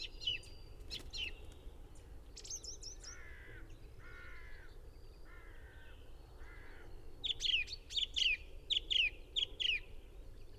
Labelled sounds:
Song Thrush (Turdus philomelos)
- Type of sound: song